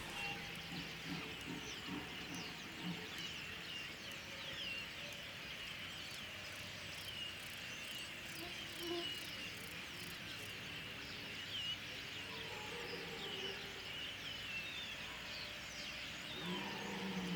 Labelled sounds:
Common Starling (Sturnus vulgaris)
- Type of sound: call, flight call, wing beats
- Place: Gmina Rydzyna (near Książęcy Las), leszczyński, Wielkopolskie, Poland
- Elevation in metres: 80
- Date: 2021-09-12 18:40